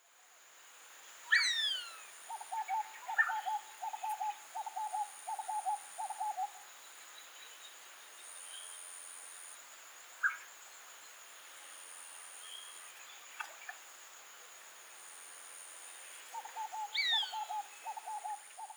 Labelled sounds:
Lizard Buzzard (Kaupifalco monogrammicus)
- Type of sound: call
- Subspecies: monogrammicus
- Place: Le Firdou, Kolda, Casamance, Senegal
- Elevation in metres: 10
- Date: 2017-05-19 07:30